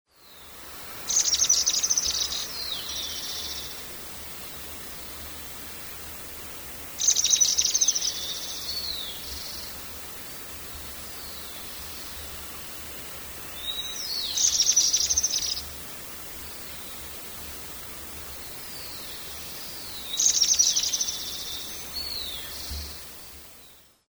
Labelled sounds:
Black Flowerpiercer (Diglossa humeralis)
- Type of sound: song
- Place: Bogota, Quebrada la Vieja, Colombia
- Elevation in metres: 2600
- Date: 2002-12-12 06:00